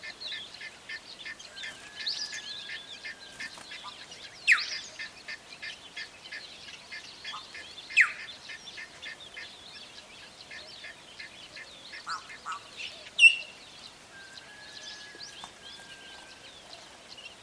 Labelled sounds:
Bokmakierie (Telophorus zeylonus)
- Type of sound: song
- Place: Rietvlei nr 2, Montagu, Western Cape, South Africa
- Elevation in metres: 440
- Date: 2016-10-23 06:44
- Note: bok(hl)choi and wokwok(hl)-chik song phrases